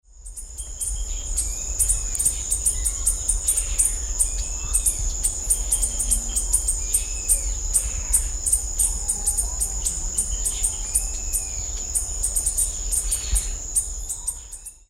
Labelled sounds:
Bananaquit (Coereba flaveola)
- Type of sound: call
- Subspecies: intermedia
- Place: Esmeraldas: Playa de Oro, village and vicinity, Río Santiago, Ecuador
- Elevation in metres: 60
- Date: 1996-09-01